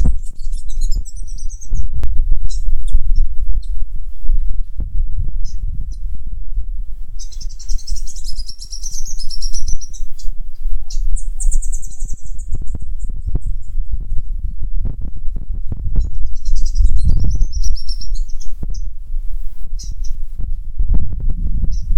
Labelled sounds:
Guira Tanager (Hemithraupis guira)
- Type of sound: song